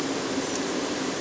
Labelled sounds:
European Pied Flycatcher (Ficedula hypoleuca)
- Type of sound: nocturnal flight call
- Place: Pinneberg (near Elmshorn), Schleswig-Holstein, Germany
- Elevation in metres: 10
- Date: 2019-08-27 04:45
- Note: Another Pied Flycatcher candidate? I'd be also interested in hearing if an odd Tree pipit can be excluded. I can see that there are two obvious frequency bands, but I can't tell if they are harmonically related or not